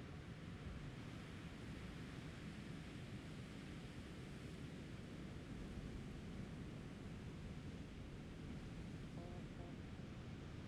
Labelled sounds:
Grey Petrel (Procellaria cinerea)
- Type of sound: song